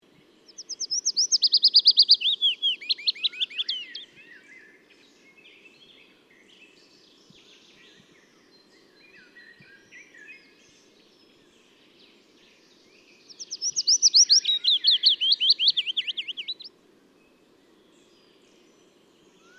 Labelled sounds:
Willow Warbler (Phylloscopus trochilus)
- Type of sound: song
- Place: Bialowieza, Poland
- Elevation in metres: 170
- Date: 2012-05-19 00:00